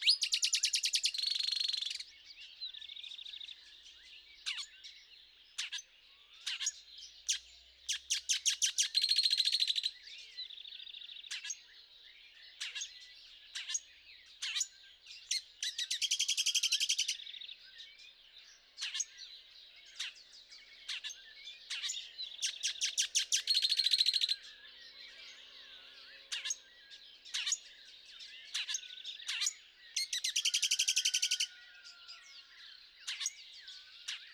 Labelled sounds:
White-throated Towhee (Melozone albicollis)
- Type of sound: song